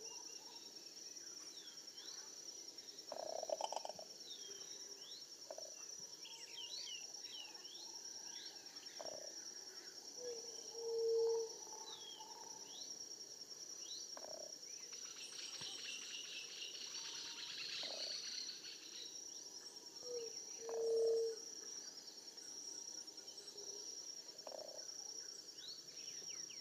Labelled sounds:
Green Ibis (Mesembrinibis cayennensis)
- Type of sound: call